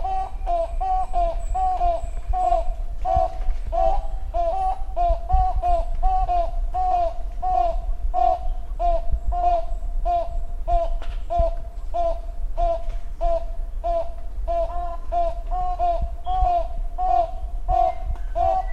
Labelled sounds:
Toucan Barbet (Semnornis ramphastinus)
- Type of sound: song